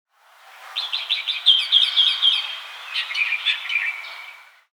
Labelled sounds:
Light-vented Bulbul (Pycnonotus sinensis)
- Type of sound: song
- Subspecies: sinensis
- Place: Tianlin Community, Shanghai, China
- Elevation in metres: 10
- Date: 2021-03-25 07:00